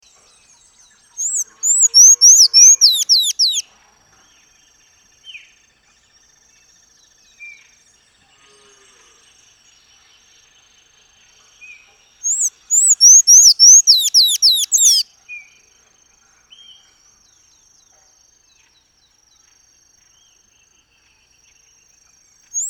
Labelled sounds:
Sayaca Tanager (Thraupis sayaca)
- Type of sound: song
- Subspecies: sayaca
- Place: Pousada Piuval, Transpantaneira km 12, MT, Brazil
- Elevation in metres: 120
- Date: 2012-10-11 05:30
- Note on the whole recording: natural vocalization; song from a bird perched high in a large bush next to the lodge buildings